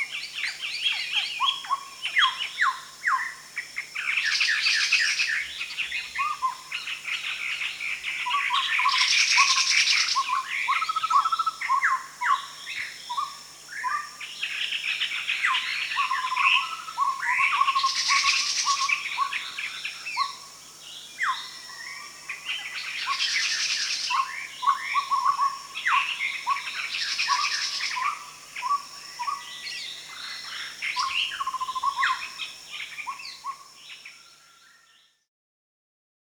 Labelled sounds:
Chestnut-rumped Babbler (Stachyris maculata)
- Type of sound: song